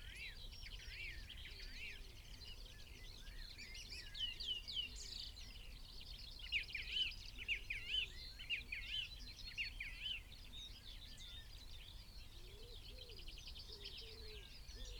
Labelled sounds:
Song Thrush (Turdus philomelos)
- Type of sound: song